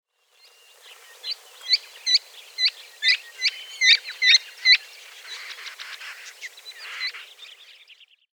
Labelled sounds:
Masked Woodswallow (Artamus personatus)
- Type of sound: call
- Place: Paroo Darling National Park, New South Wales, Australia
- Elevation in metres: 120
- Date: 2020-09-02 08:00